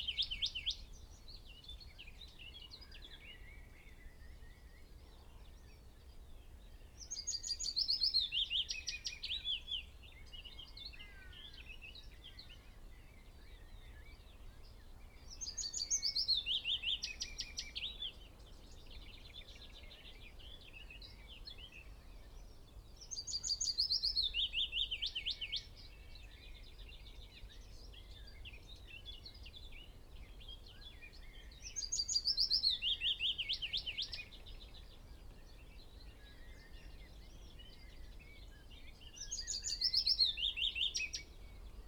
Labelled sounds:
Willow Warbler (Phylloscopus trochilus)
- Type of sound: song